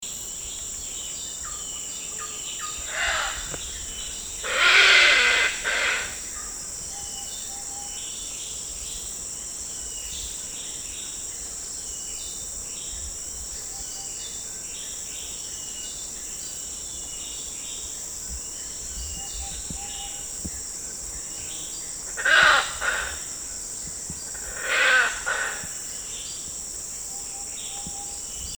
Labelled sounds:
Black Hornbill (Anthracoceros malayanus)
- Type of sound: call
- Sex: male
- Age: adult
- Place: Kinabatangan District (near Kinabatangan), Bahagian Sandakan, Sabah, Malaysia
- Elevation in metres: 20
- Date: 2022-05-24 06:30